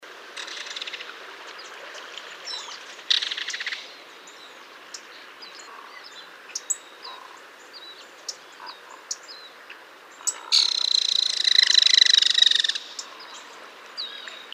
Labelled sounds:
Belted Kingfisher (Megaceryle alcyon)
- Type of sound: call
- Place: Presa Chiculi, Rio Yaqui, Sonora, Mexico
- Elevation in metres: 40
- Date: 2014-12-12 07:10
- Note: wintering bird